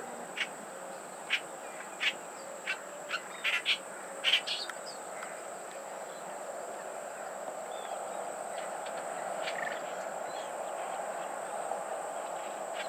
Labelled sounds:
Clamorous Reed Warbler (Acrocephalus stentoreus)
- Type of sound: song